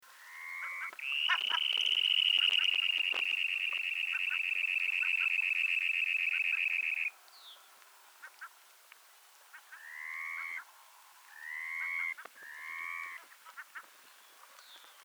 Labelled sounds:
Dunlin (Calidris alpina)
- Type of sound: flight display
- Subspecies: arcticola
- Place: Gaswell Road, Barrow, North Slope Borough, Alaska, United States
- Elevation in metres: 0
- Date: 2015-06-13 00:23